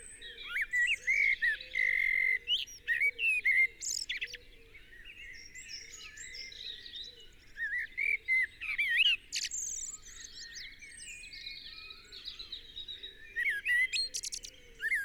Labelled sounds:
Common Blackbird (Turdus merula)
- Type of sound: song